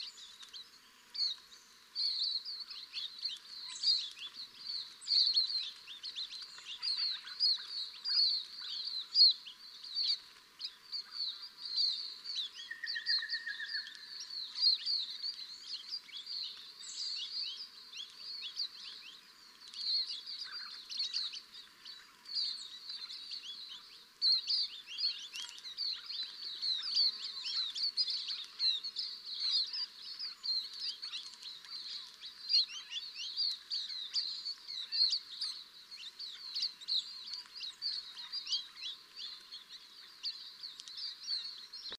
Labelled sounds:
Green-backed White-eye (Zosterops xanthochroa)
- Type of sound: call